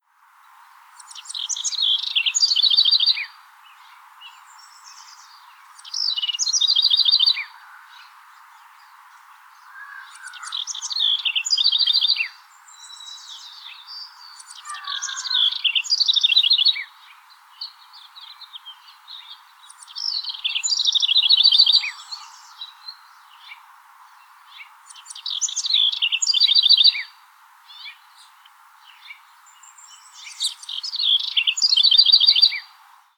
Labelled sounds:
House Wren (Troglodytes aedon)
- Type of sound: Song
- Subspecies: parkmanii
- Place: Logan, Cache County, Utah, United States
- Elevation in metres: 1400
- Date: 2011-06-07 10:48